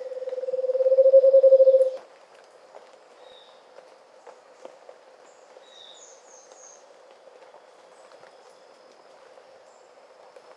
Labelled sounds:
Scaled Antpitta (Grallaria guatimalensis)
- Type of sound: song